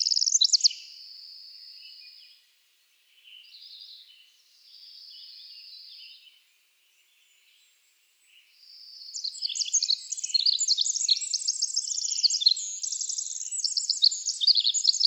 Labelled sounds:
Pacific Wren (Troglodytes pacificus)
- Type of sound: song